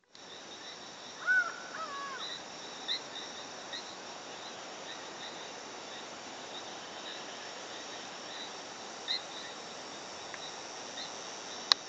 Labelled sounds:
Laughing Falcon (Herpetotheres cachinnans)
- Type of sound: song
- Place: Santa María, Boyacá, Colombia
- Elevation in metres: 750
- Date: 2016-04-22 18:00
- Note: Continuación de la grabación XC327072 / Continued recording of XC327072